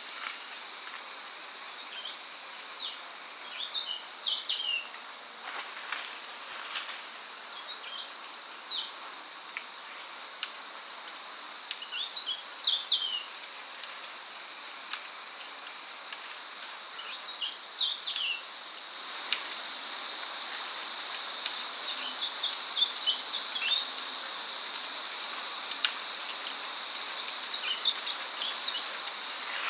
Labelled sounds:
Mountain Leaf Warbler (Phylloscopus trivirgatus)
- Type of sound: song